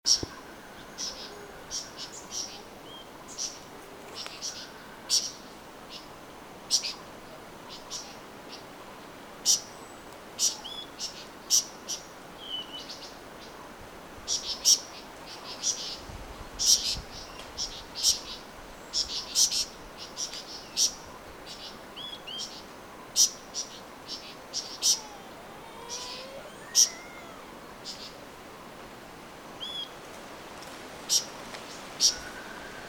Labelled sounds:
Mountain Fulvetta (Alcippe peracensis)
- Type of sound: call
- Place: Bukit Fraser, border of Pahang and Selangor, Malaysia
- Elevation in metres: 1250
- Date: 2009-09-26 13:30
- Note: Previously published on AVoCet as AV10504. Certainty: 100%. ID determined by: Seen calling. GPS: Google Earth. Habitat: Montane Hill Dipterocarp Forest